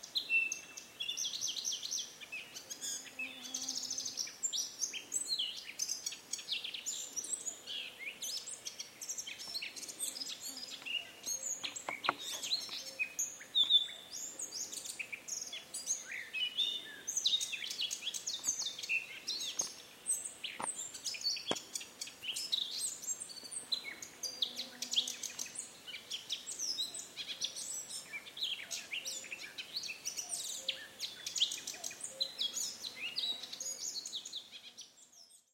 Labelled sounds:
Eurasian Blackcap (Sylvia atricapilla)